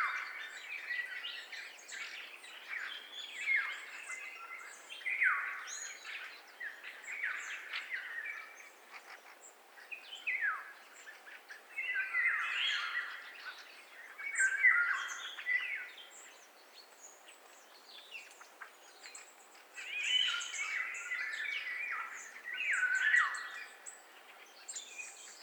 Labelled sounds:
Eurasian Golden Oriole (Oriolus oriolus)